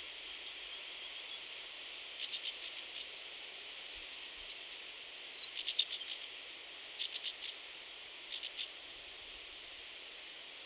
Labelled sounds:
Speckled Warbler (Pyrrholaemus sagittatus)